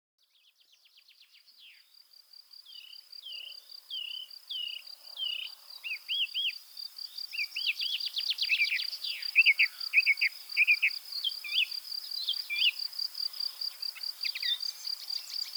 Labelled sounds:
Song Thrush (Turdus philomelos)
- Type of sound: song
- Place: Egelsee near Hofstetten, Landsberg, Oberbayern, Bayern, Germany
- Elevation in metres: 650
- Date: 2018-05-13 11:31
- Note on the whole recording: Since some years in the region around my village a special warbling motive (Trillermotiv) which Song Thrushes integrate into their songs, slowly seems to be spread (here at 0:44, 1:13, 1:36,2:01). This thrush also sings big tone jumps (Tonsprünge: 0:38, 1:17, 1:39) and other interesting warblings. Same thrush as in XC415255